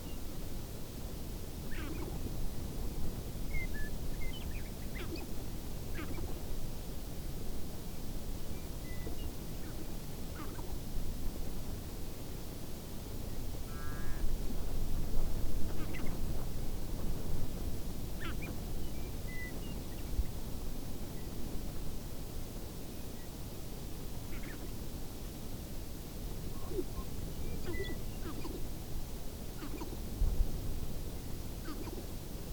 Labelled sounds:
Sharp-tailed Grouse (Tympanuchus phasianellus)